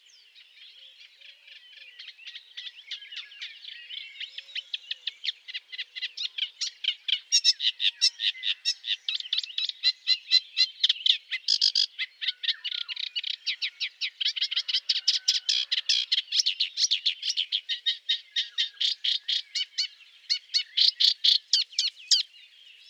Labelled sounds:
Eurasian Reed Warbler (Acrocephalus scirpaceus)
- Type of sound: song
- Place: Soulaire-et-Bourg, Maine-et-Loire, Pays de la Loire, France
- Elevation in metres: 20
- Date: 2019-05-25 04:00